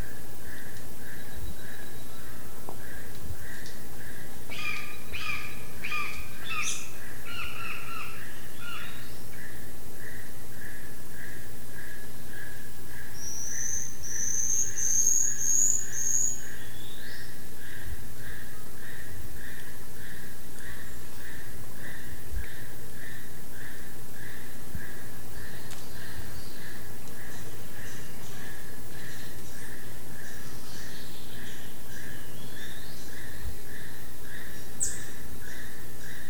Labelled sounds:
Eye-ringed Flatbill (Rhynchocyclus brevirostris)
- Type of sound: song